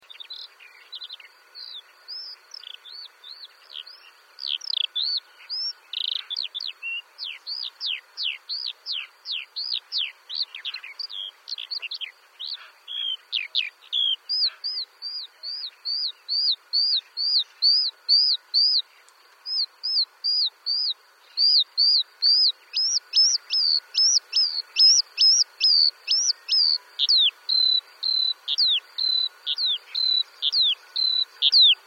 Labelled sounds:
Eurasian Skylark (Alauda arvensis)
- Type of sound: song, in flight
- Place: Saneja, La Cerdanya, Catalonia, Spain
- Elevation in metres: 1200
- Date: 2013-06-30 08:15